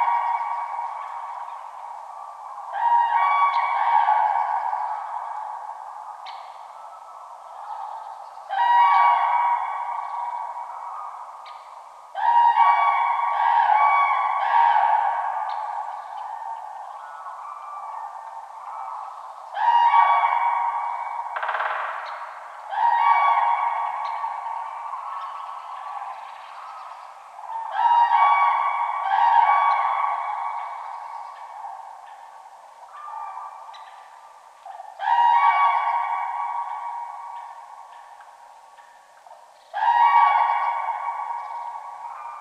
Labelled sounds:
Common Crane (Grus grus)